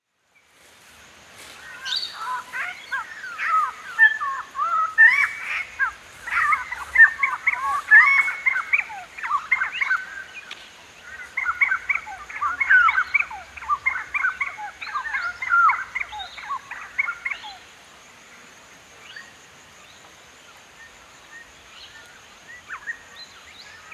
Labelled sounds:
Little Friarbird (Philemon citreogularis)
- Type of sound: song
- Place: Artemis Station, Queensland, Australia
- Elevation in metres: 110
- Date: 2018-08-27 16:00